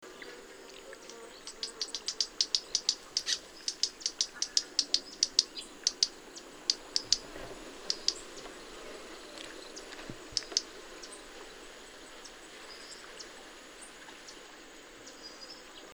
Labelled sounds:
Green Kingfisher (Chloroceryle americana)
- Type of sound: call
- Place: Munoz, Apure, Venezuela
- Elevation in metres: 80
- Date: 2009-02-26 10:00